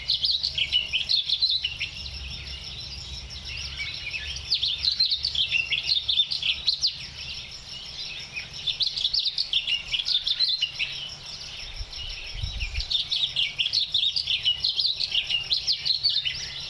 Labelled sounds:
Orange River White-eye (Zosterops pallidus)
- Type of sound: song